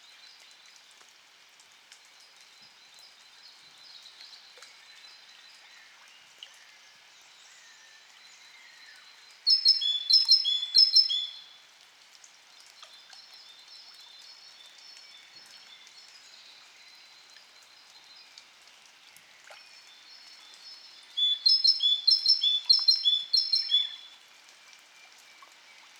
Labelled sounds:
Great Tit (Parus major)
- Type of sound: song